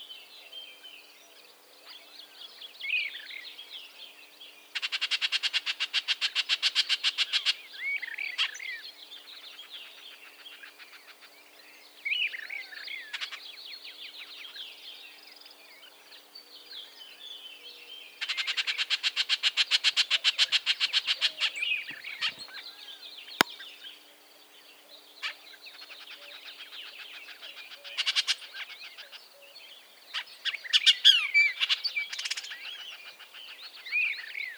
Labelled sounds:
Bullock's Oriole (Icterus bullockii)